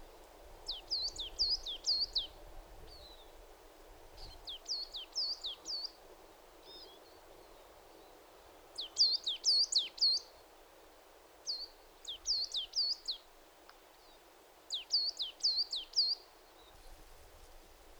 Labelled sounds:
Coal Tit (Periparus ater)
- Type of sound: song